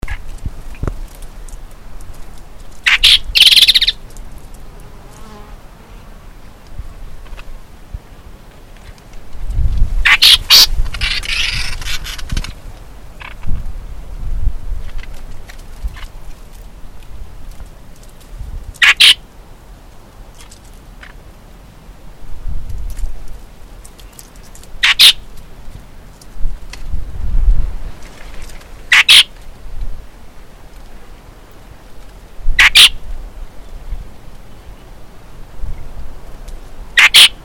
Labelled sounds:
Bokikokiko (Acrocephalus aequinoctialis)
- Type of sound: song
- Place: Christmas Island, near Manulu Lagoon, Kiribati
- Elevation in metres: 0
- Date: 2012-06-14 11:30
- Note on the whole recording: Adult male singing from Scaevola bush about 1.5 meters off ground